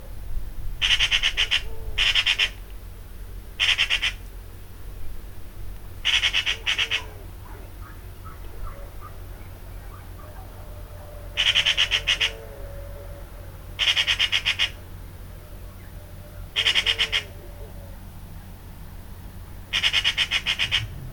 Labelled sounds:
Eurasian Magpie (Pica pica)
- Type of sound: alarm call
- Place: Atessa, Provincia di Chieti, Abruzzo, Italy
- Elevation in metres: 240
- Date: 2021-08-17 16:00